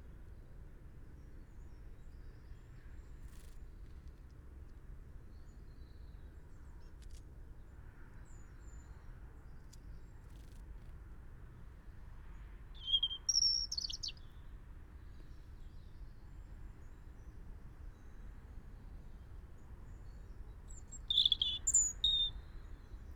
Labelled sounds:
European Robin (Erithacus rubecula)